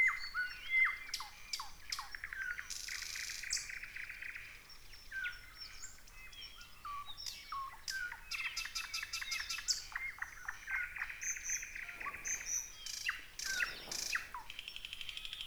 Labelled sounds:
Thrush Nightingale (Luscinia luscinia)
- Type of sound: song